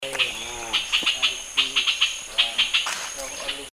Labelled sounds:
Ochraceous Bulbul (Alophoixus ochraceus)
- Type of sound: call
- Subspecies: ochraceus
- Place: Kaeng Krachan National Park, KM 26-29, Phetchaburi, Thailand
- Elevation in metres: 750
- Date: 2012-01-25